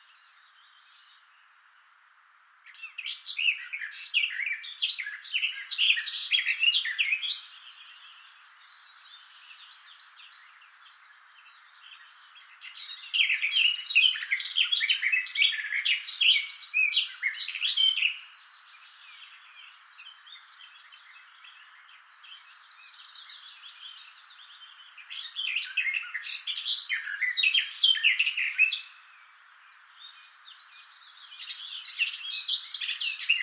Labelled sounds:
Garden Warbler (Sylvia borin)
- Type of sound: song
- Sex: male
- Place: Storfjord kommune, Troms, Norway
- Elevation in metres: 280
- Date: 2008-06-13 08:00